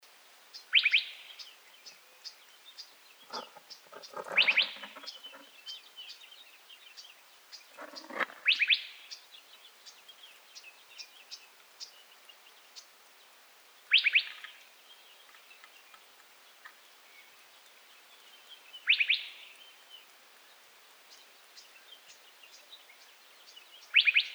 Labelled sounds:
Curve-billed Thrasher (Toxostoma curvirostre)
- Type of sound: call, song
- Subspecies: celsum
- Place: Portal, Arizona, United States
- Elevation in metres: 1400
- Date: 2013-05-05 05:07
- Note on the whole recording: 3-note phrases at dawn, followed by a few song phrases (a frequent pattern on waking up)